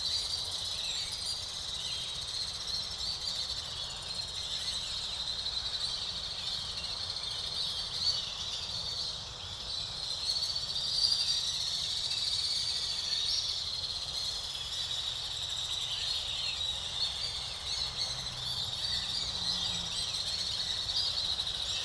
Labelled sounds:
Alpine Swift (Tachymarptis melba)